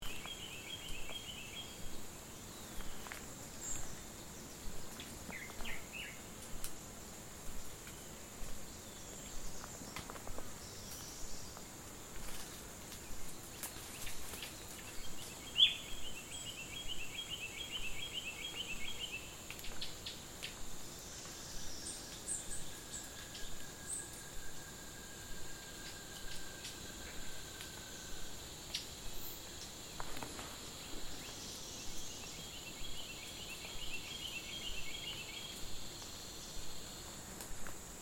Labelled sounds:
Grey Longbill (Macrosphenus concolor)
- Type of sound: song
- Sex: male
- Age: adult
- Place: Lobeke National park, in the trail to Gran savanna, Cameroon
- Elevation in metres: 440
- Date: 2019-03-14 11:00
- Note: Same male as XC506082, but just one minute later